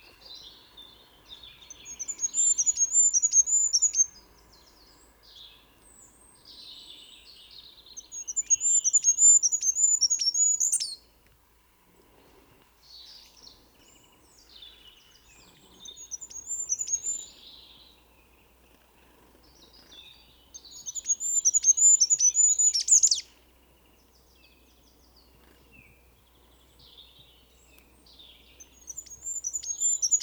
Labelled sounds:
Goldcrest (Regulus regulus)
- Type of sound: song